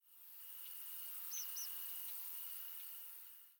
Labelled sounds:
Tree Pipit (Anthus trivialis)
- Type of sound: nocturnal flight call
- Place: Cassen, Landes, Nouvelle-Aquitaine, France
- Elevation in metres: 50
- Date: 2020-08-11 00:21
- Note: double call. high pass filter (2000 Hz, 12db), fade in fade out, amplification +15db